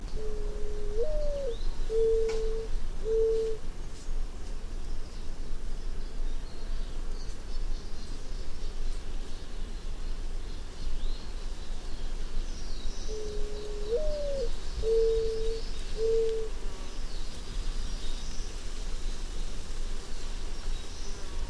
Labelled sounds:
Mourning Dove (Zenaida macroura)
- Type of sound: song
- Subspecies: marginella
- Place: Aquila, Veracruz, Mexico
- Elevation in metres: 2100
- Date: 2015-08-02 08:00